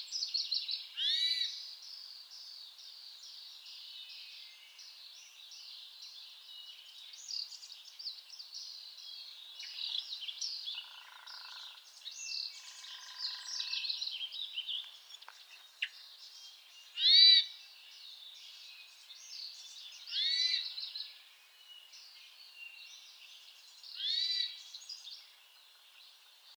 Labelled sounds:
Hermit Thrush (Catharus guttatus)